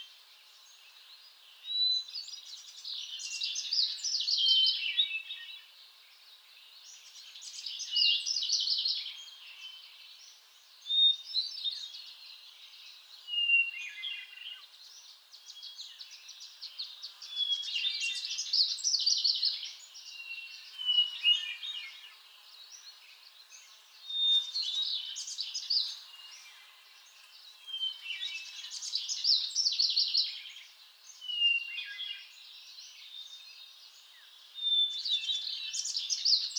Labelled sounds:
Hermit Thrush (Catharus guttatus)